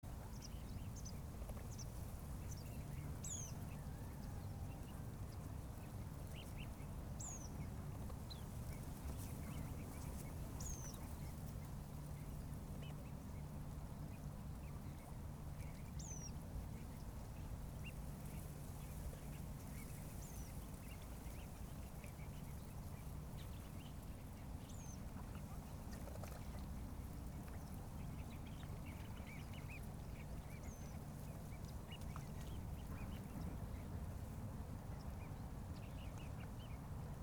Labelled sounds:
Red-throated Pipit (Anthus cervinus)
- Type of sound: flight call
- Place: Novocheboksarsk, gorod Novocheboksarsk, Chuvashia, Russian Federation
- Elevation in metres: 60
- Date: 2013-09-22 10:30